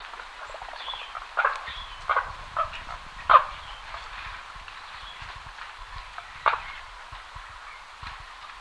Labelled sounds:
American Coot (Fulica americana)
- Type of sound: ID certainty 90%. (Archiv. tape 500 side A track 247 seq. A)